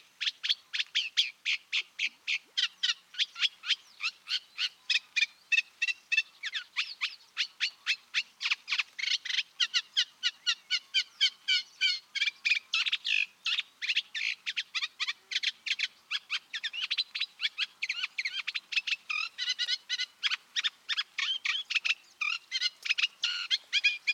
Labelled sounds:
Eurasian Reed Warbler (Acrocephalus scirpaceus)
- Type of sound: song